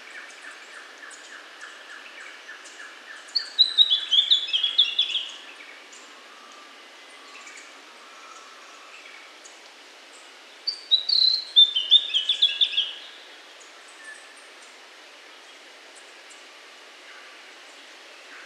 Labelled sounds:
Flame Robin (Petroica phoenicea)
- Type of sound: song